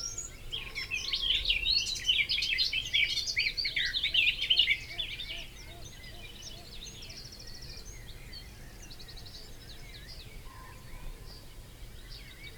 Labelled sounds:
Garden Warbler (Sylvia borin)
- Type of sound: song